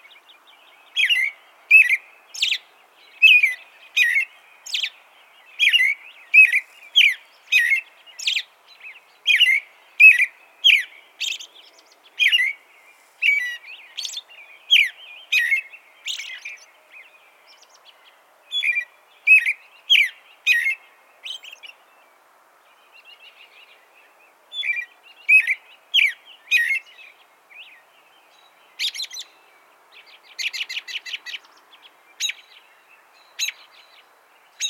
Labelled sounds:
American Robin (Turdus migratorius)
- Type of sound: song